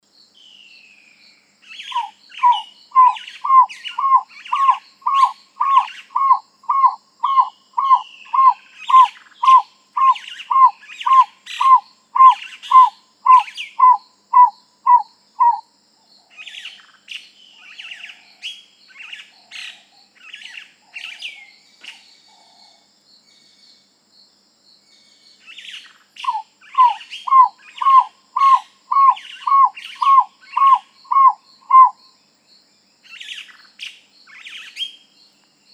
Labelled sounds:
African Barred Owlet (Glaucidium capense)
- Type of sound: song
- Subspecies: ngamiense
- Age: adult
- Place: Kruger Park (near Kruger National Park), Mopani, Limpopo, South Africa
- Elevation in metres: 240
- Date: 2009-02-01 21:00